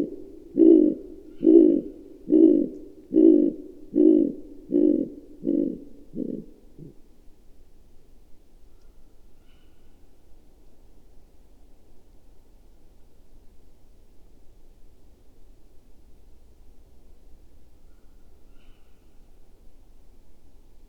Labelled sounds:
Great Grey Owl (Strix nebulosa)
- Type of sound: song